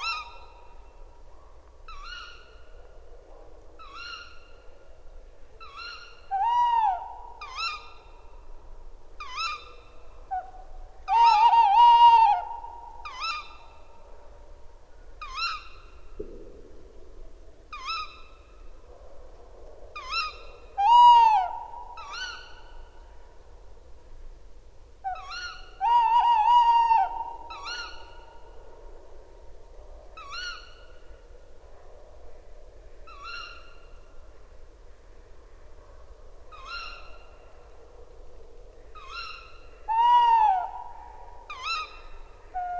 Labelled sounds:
Tawny Owl (Strix aluco)